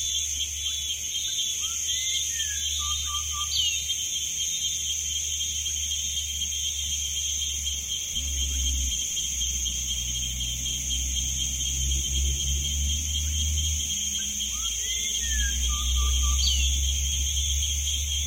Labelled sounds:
Antioquia Wren (Thryophilus sernai)
- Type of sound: song